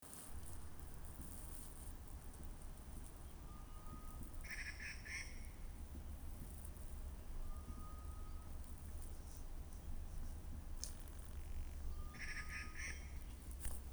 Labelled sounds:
Grey Treepie (Dendrocitta formosae)
- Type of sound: call
- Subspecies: sinica
- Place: Fuzhou, Fujian, China
- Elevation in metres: 140
- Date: 2023-01-19 08:11